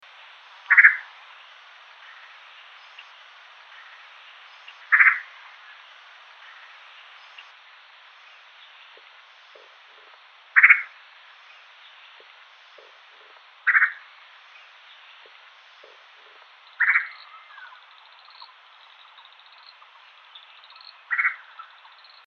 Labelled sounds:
Giant Nuthatch (Sitta magna)
- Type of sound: call
- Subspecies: magna
- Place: Dong Chiang Dao, about 2km below Den Ya Kat substation, Thailand
- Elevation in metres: 1300
- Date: 2012-03-30